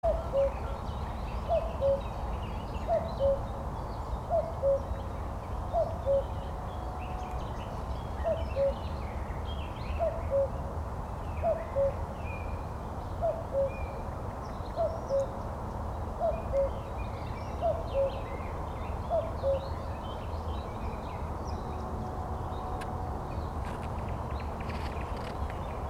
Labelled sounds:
Common Cuckoo (Cuculus canorus)
- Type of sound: song
- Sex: male
- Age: adult
- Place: Cheboksary, gorod Cheboksary, Chuvashia, Russian Federation
- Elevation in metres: 180
- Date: 2020-04-23 17:00